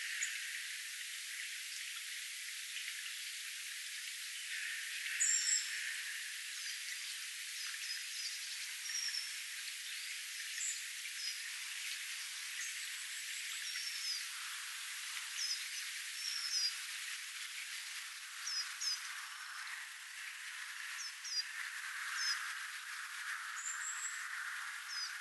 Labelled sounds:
Coal Tit (Periparus ater)
- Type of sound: call